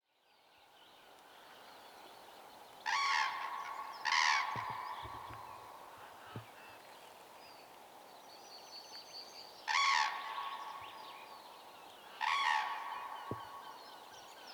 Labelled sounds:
Common Crane (Grus grus)
- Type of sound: duet, song
- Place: Kalana, Hiiumaa vald, Hiiu County, Estonia
- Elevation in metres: 30
- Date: 2023-05-15 10:30